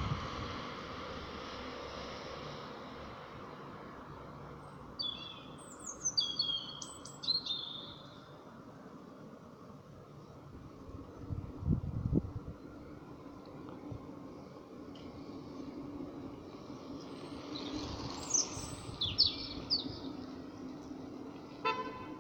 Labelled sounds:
European Robin (Erithacus rubecula)